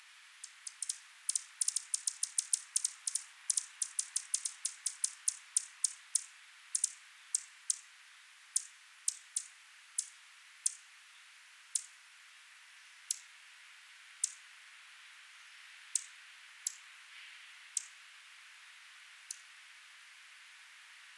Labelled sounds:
Anna's Hummingbird (Calypte anna)
- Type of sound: call
- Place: 2310 North Wygant Street, North Portland, Multnomah County, Oregon, United States
- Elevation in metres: 60
- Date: 2020-12-06 12:52